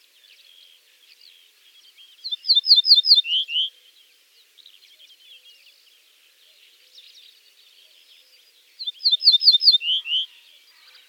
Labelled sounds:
Ortolan Bunting (Emberiza hortulana)
- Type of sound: song